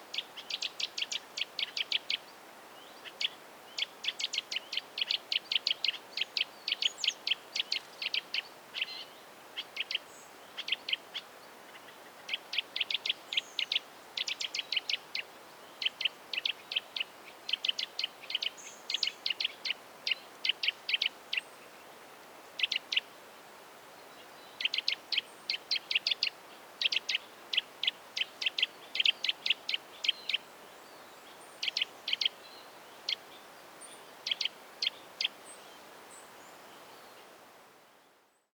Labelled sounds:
Eurasian Nuthatch (Sitta europaea)
- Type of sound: call